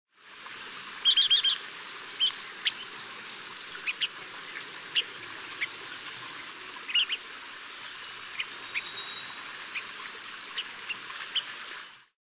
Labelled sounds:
Blue-winged Minla (Actinodura cyanouroptera)
- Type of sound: call
- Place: Shilong - Cherrapunjee rd, Meghalaya, India
- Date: 2018-03-27 07:30
- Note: Soft calls of several birds in a mixed species group